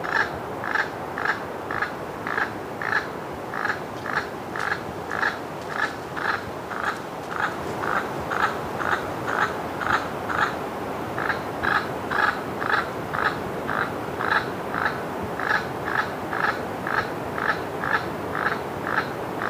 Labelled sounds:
Yellow-browed Toucanet (Aulacorhynchus huallagae)
- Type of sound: song